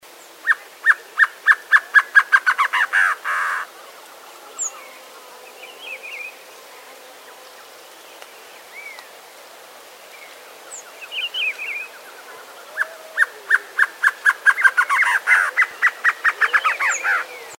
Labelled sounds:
Silvery-cheeked Antshrike (Sakesphorus cristatus)
- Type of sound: song
- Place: Barbalha, Chapado do Araripe, south of Ceará State., Brazil
- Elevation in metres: 920
- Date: 2006-01-09 12:45
- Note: Response to playback. Pair sings together at the end